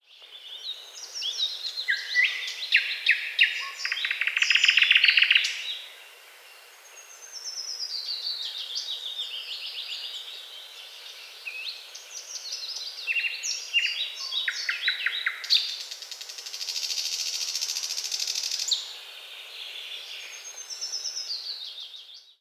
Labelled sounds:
Thrush Nightingale (Luscinia luscinia)
- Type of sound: song
- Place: Siikalahti, Parikkala, South Karelia, Finland
- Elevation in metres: 70
- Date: 2017-06-15 05:35